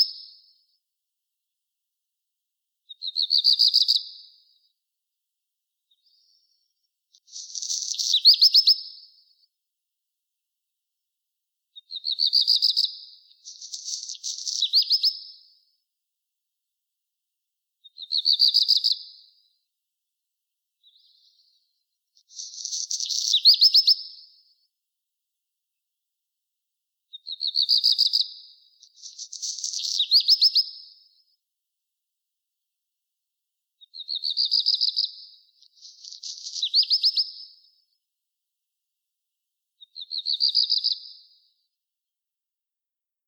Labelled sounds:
Black Redstart (Phoenicurus ochruros)
- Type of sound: song